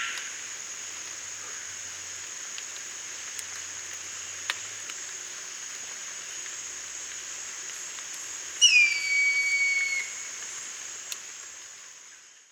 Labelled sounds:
Slate-colored Hawk (Buteogallus schistaceus)
- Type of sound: call